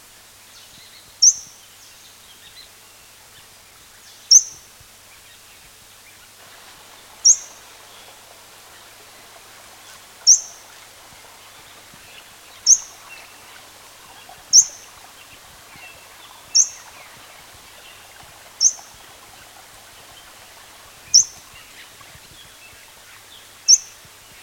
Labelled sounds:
Chestnut-headed Tesia (Cettia castaneocoronata)
- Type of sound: call
- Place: Tendy Falls (near Godawari), Bagmati, Central Development Region, Nepal
- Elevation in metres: 1700
- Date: 1987-01-19 13:45